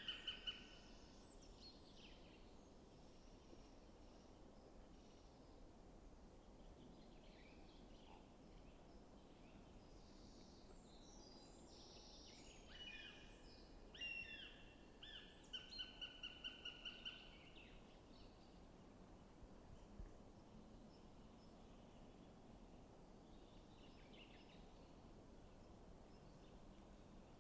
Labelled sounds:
Northern Goshawk (Accipiter gentilis)
- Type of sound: call